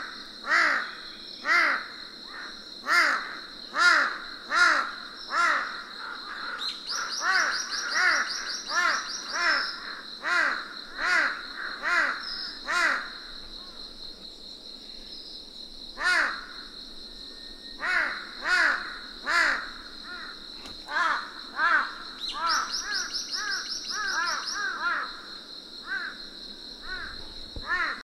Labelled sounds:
Large-billed Crow (Corvus macrorhynchos)
- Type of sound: call